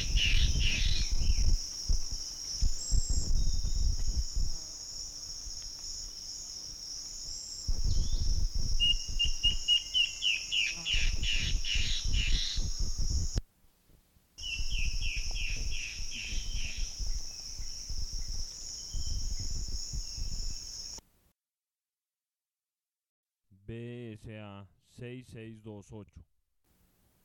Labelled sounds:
Guianan Warbling Antbird (Hypocnemis cantator)